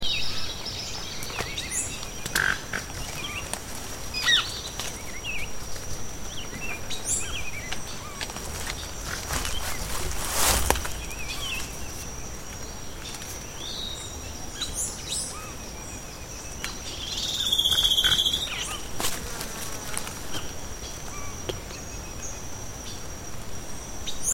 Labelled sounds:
White-bearded Manakin (Manacus manacus)
- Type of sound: call
- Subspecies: purissimus
- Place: Paragominas, PA, Brazil, Bacia 152
- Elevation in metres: 152
- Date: 2010-10-31 07:20